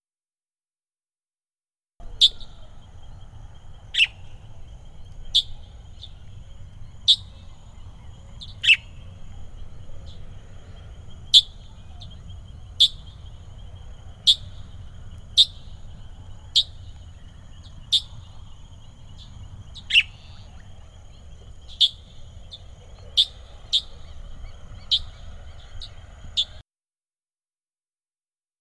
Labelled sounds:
Chalk-browed Mockingbird (Mimus saturninus)
- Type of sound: alarm call
- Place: Brasília, Distrito Federal, Brazil
- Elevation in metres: 1100
- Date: 2016-12-16 18:35